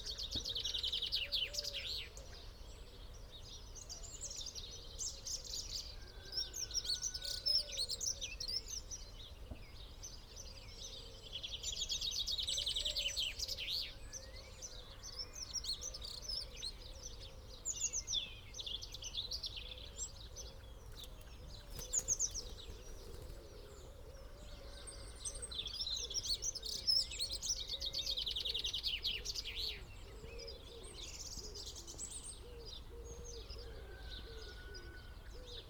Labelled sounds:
Dunnock (Prunella modularis)
- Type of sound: song